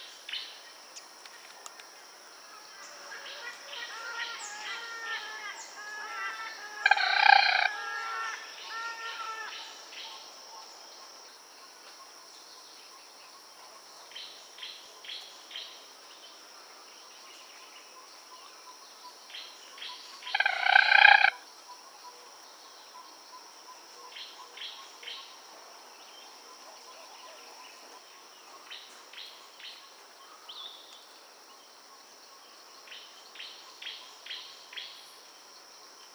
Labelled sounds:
African Broadbill (Smithornis capensis)
- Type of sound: song